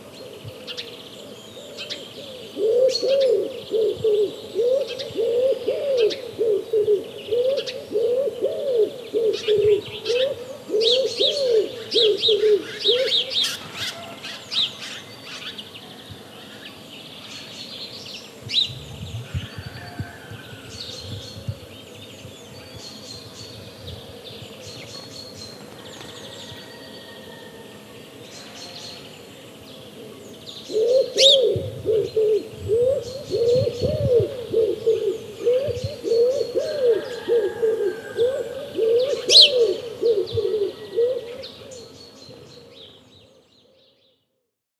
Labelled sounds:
Common Wood Pigeon (Columba palumbus)
- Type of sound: song